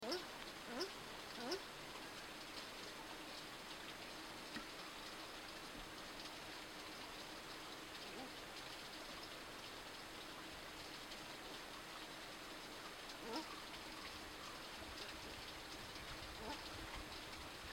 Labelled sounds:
Paradise Shelduck (Tadorna variegata)
- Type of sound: call
- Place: Te Kouma, Thames-Coromandel District, Waikato, New Zealand
- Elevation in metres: 10
- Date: 2017-09-30 16:30
- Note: A bird calling from a rocky beach